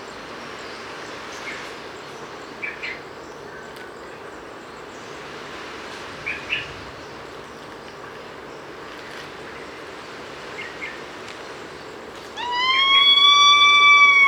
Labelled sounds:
Philippine Megapode (Megapodius cumingii)
- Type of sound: song